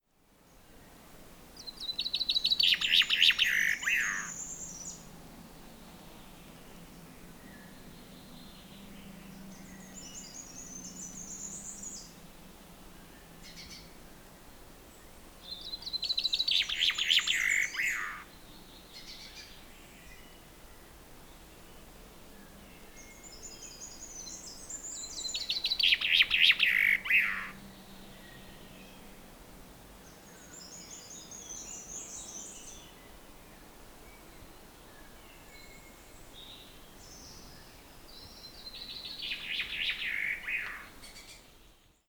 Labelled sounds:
Common Chaffinch (Fringilla coelebs)
- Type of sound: song
- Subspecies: moreletti
- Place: Azores, Portugal
- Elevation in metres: 650
- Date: 2015-07-05 11:00